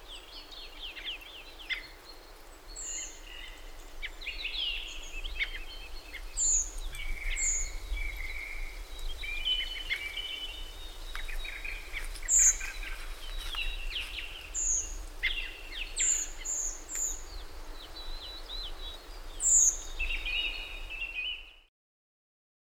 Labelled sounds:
Redwing (Turdus iliacus)
- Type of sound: call